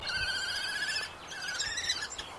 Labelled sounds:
Rock Kestrel (Falco rupicolus)
- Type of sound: call
- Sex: male
- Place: Windhoek, Khomas Region, Namibia
- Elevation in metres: 1700
- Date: 2017-02-25 09:00